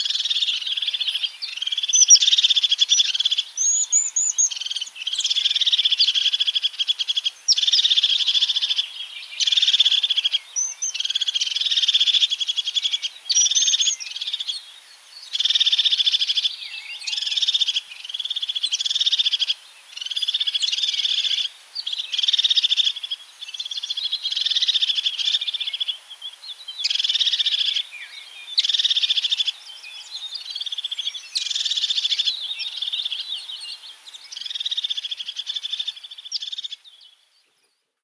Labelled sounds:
European Crested Tit (Lophophanes cristatus)